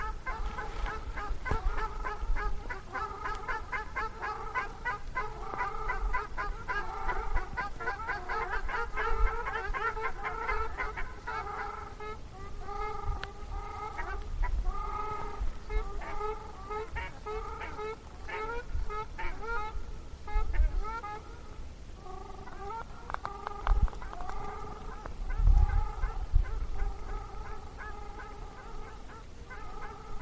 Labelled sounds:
Ruddy Shelduck (Tadorna ferruginea)
- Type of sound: call
- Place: near Rissani, Morocco
- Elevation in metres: 400
- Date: 2011-03-20
- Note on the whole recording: group of about 5 birds calling in flight, for a while circling over the observer, then disappearing. These calls appear to serve the function of a song and are probably linked to breeding